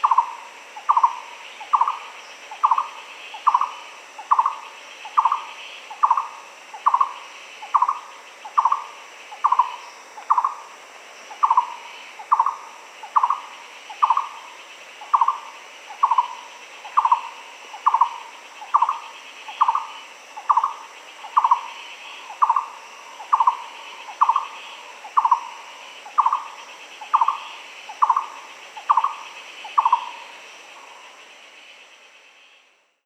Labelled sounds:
Blue-throated Barbet (Psilopogon asiaticus)
- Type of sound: song